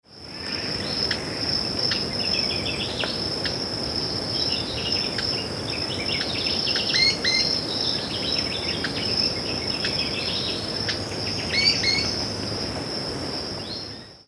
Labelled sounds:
Azara's Spinetail (Synallaxis azarae)
- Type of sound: song
- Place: Jujuy: PN Calilegua: Aguas Negras, Argentina
- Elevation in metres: 600
- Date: 2000-02-24 10:00
- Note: Tape ref. (A 120-130)